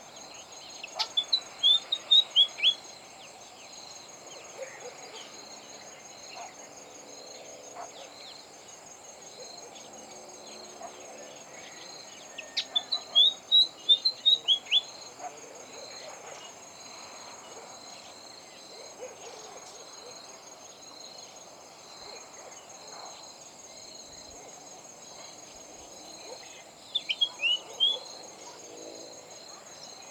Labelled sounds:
White-spotted Fantail (Rhipidura albogularis)
- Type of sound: song
- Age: adult
- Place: Hanchinal, Bijapur, Karnataka, India
- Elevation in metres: 550
- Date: 2020-03-31 06:30